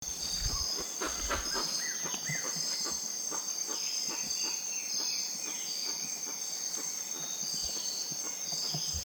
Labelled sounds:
Rusty-margined Guan (Penelope superciliaris)
- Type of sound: alarm call
- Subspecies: jacupemba
- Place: Sucupira - Santa Cruz Cabrália, Bahia, Brazil
- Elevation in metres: 80
- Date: 2013-10-19 07:00